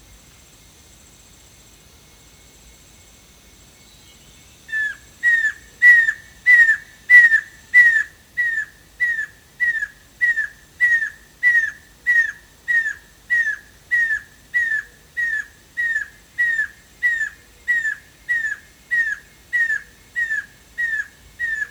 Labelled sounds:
Black-throated Wren-Babbler (Turdinus atrigularis)
- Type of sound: song